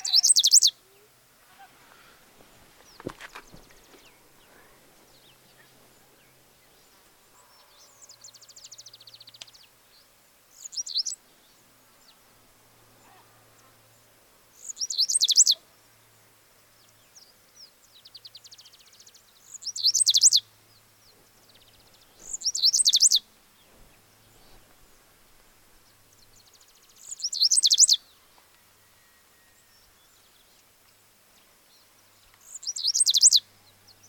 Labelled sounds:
Cinnamon-breasted Bunting (Emberiza tahapisi)
- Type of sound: song